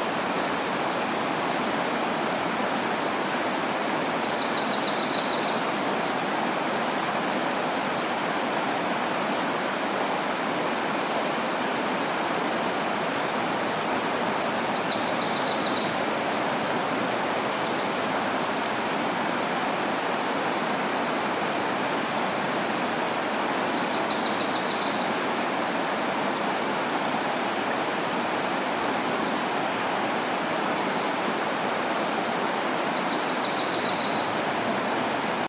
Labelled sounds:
Wilson's Warbler (Cardellina pusilla)
- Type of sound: song